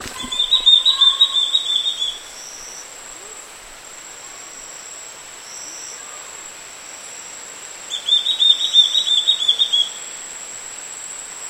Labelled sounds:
Ferruginous-backed Antbird (Myrmoderus ferrugineus)
- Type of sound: song
- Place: Roura, Beauséjour, French Guiana
- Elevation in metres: 110
- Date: 2018-05-21 11:00